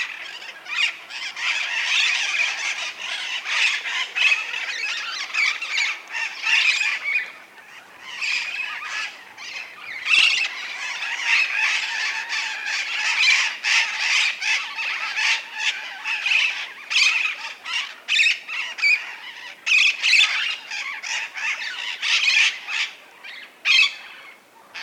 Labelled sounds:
Slender-billed Parakeet (Enicognathus leptorhynchus)